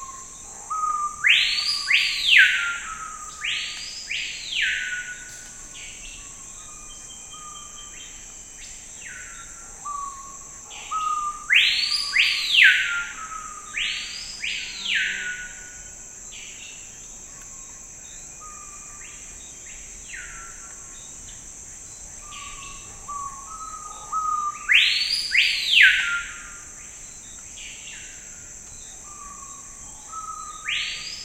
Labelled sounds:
Screaming Piha (Lipaugus vociferans)
- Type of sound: song